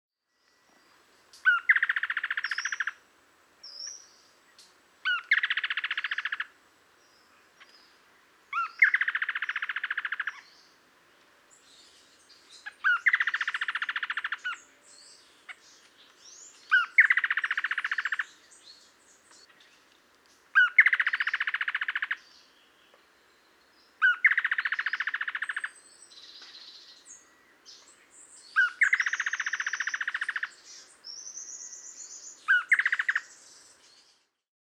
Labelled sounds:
Blackish Antbird (Cercomacroides nigrescens)
- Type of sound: song
- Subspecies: nigrescens
- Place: Peperpot, Commewijne, Suriname
- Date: 2007-03-14